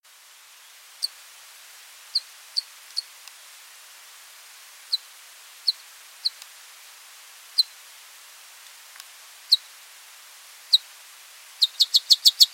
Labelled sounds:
Long-tailed Widowbird (Euplectes progne)
- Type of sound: call, song
- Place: Grahamstown Aerodrome (near Grahamstown), Western District, Eastern Cape, South Africa
- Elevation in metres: 650
- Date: 2018-09-04 10:30